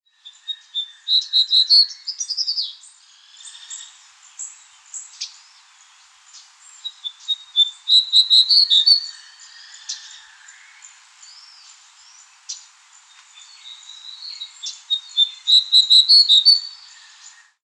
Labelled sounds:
Grey-and-gold Warbler (Myiothlypis fraseri)
- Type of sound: song
- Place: Macara - Sozoranga, Loja 600 -, Ecuador
- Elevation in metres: 1200
- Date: 1993-12-22